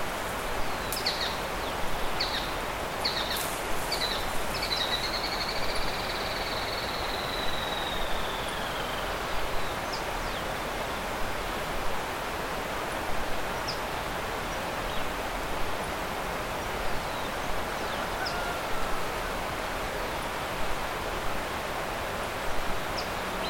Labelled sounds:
Ash-colored Tapaculo (Myornis senilis)
- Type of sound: song